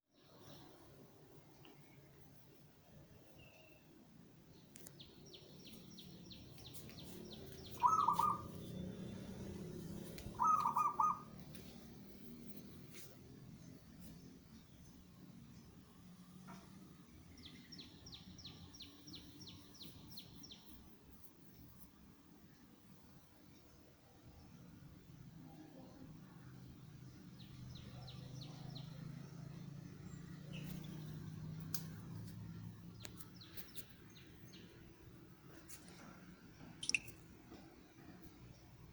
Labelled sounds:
Zebra Dove (Geopelia striata)
- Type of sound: call
- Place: SS 22, Petaling Jaya, Selangor, Malaysia
- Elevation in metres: 40
- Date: 2019-03-23 10:00